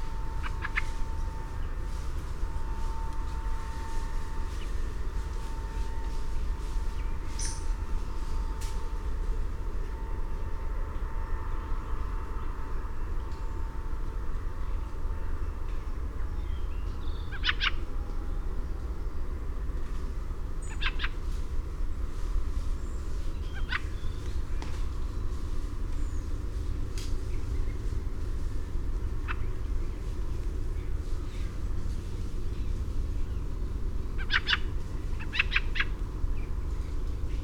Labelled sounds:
Fieldfare (Turdus pilaris)